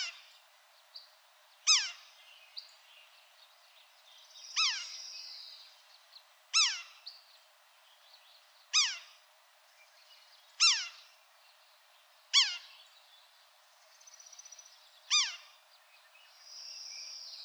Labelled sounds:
Red-naped Sapsucker (Sphyrapicus nuchalis)
- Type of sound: call